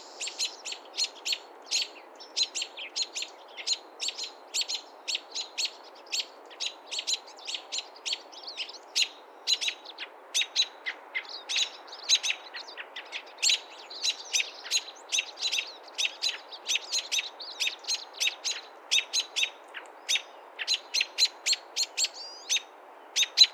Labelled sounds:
American Robin (Turdus migratorius)